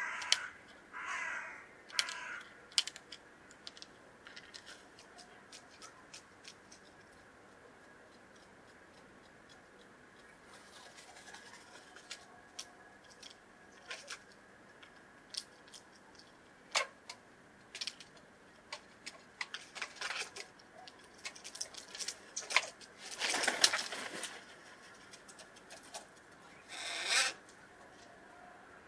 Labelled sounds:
Hooded Crow (Corvus cornix)